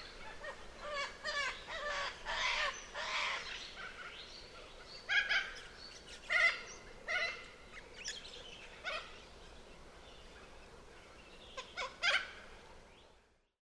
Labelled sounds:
Long-billed Corella (Cacatua tenuirostris)
- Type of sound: call